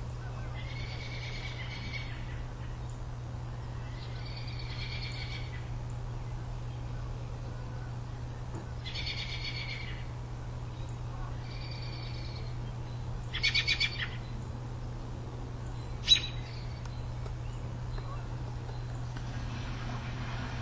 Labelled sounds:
American Robin (Turdus migratorius)
- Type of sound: call